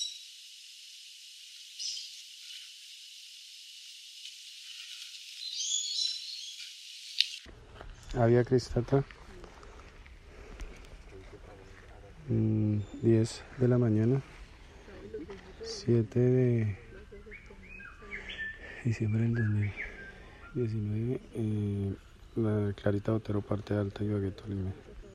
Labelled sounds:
Crested Ant Tanager (Habia cristata)
- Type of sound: song